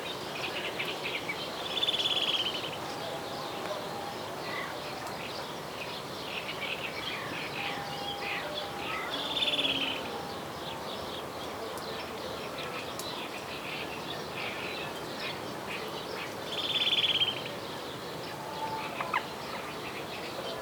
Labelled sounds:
Iraq Babbler (Argya altirostris)
- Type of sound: song
- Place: Birecik, Birecik, Şanlıurfa Province, Turkey
- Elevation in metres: 340
- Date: 2010-04-22 09:00
- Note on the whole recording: Same recording as XC123201 I tried to improve the quality (low pass and high pass filtering with Audacity) Zoom H2 44/16, LoCut on